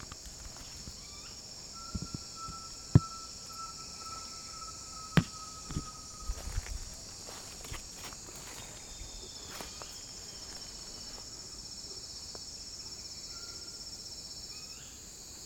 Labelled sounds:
Rusty-belted Tapaculo (Liosceles thoracicus)
- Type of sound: call
- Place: Feijó, Acre - Gleba Afluente, Brazil
- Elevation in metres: 220
- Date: 2017-08-16 08:30
- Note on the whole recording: Thanks to Jeremy Minns for helping to unravel the mystery